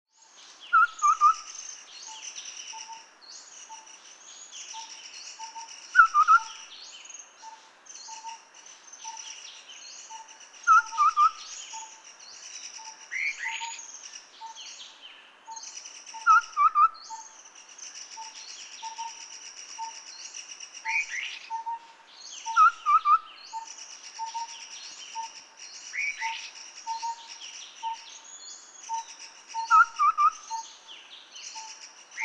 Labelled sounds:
Streak-breasted Scimitar Babbler (Pomatorhinus ruficollis)
- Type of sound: call, song
- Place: Eagle Nest, Lama camp area, Arrunachal Pradesh, India
- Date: 2018-03-29 18:30